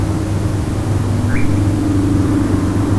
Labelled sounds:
European Nightjar (Caprimulgus europaeus)
- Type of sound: nocturnal flight call
- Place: Amersfoort, Amersfoort, Utrecht, Netherlands
- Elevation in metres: 10
- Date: 2020-05-15 22:37